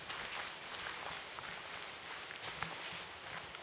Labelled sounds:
Yellow-browed Warbler (Phylloscopus inornatus)
- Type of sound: call
- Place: Hel, Powiat pucki, Pomorskie, Poland
- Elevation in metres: 0
- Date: 2020-10-15 16:45